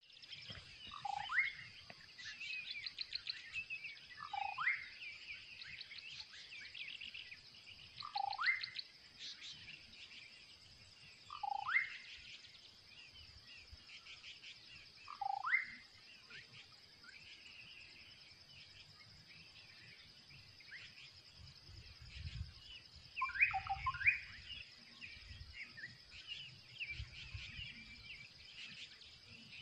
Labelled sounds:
Slate-colored Boubou (Laniarius funebris)
- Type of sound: duet, song
- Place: Mandegee farm, oloitoktok, Kenya
- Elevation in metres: 1500
- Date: 2020-11-14 18:23